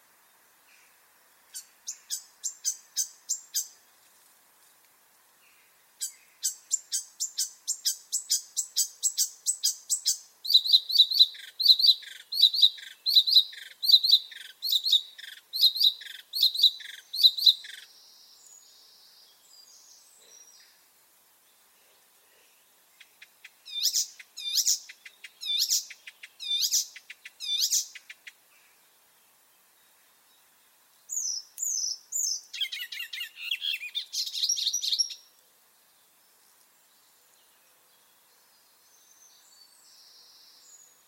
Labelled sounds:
Icterine Warbler (Hippolais icterina)
- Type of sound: song